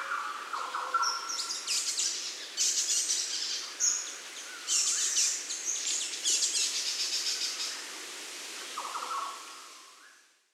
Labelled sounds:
White-faced Robin (Tregellasia leucops)
- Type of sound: call